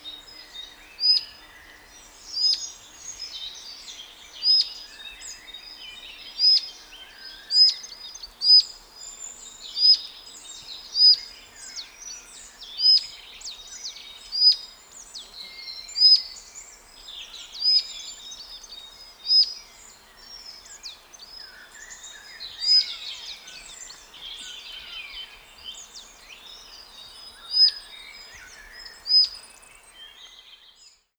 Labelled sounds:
Collared Flycatcher (Ficedula albicollis)
- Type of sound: call